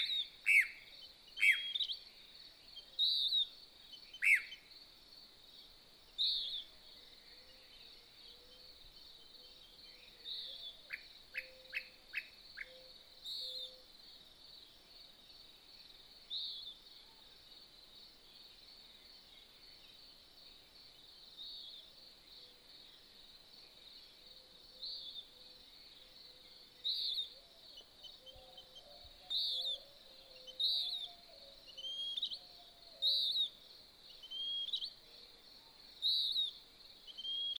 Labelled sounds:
Western Wood Pewee (Contopus sordidulus)
- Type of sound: dawn song